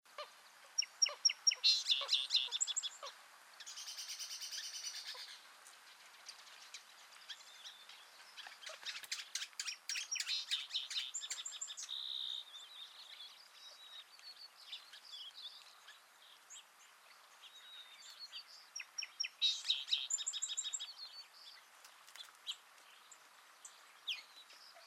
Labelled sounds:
Song Sparrow (Melospiza melodia)
- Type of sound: call, song
- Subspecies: fallax
- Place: San Bernardino National Wildlife Refuge, Cochise County, Arizona, United States
- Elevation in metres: 1100
- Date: 2011-03-11 07:39
- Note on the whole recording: chase around 1:04 after interaction at :40